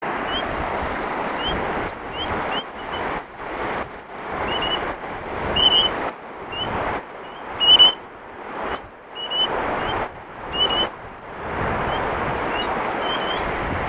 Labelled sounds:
Grey-tailed Tattler (Tringa brevipes)
- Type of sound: alarm call, call
- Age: adult, juvenile
- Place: Momskiy Natsional'nyy Ulus, Sakha Republic, Russian Federation
- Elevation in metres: 1200
- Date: 2021-07-01 17:00
- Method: field recording, in the hand
- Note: downy chick 1 day old